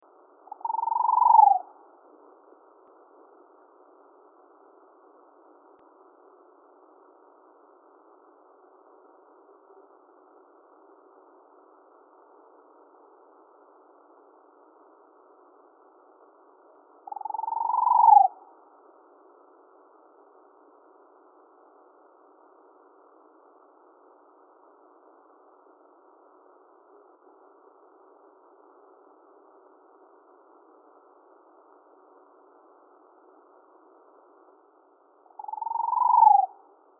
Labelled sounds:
Choco Screech Owl (Megascops centralis)
- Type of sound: call
- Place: Cerro Chucanti, Darien Province, Panama
- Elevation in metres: 900
- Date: 2005-06-16